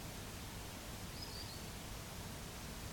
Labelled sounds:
Common Sandpiper (Actitis hypoleucos)
- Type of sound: flight call
- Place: Hasselt, Zwartewaterland, Overijssel, Netherlands
- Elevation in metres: 0
- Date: 2019-10-21 00:30